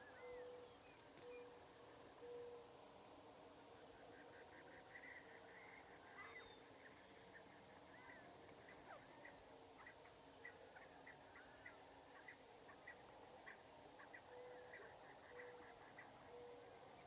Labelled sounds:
Scaled Quail (Callipepla squamata)